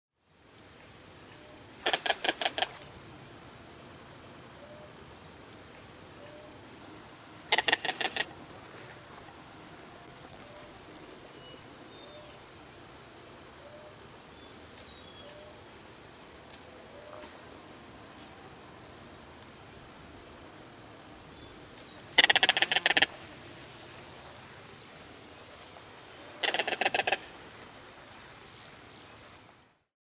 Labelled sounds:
Crested Caracara (Caracara plancus)
- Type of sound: call
- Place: River Lakes Conservation Area near Viera, Brevard Co, Florida, United States
- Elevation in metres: 0
- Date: 2017-07-06 09:49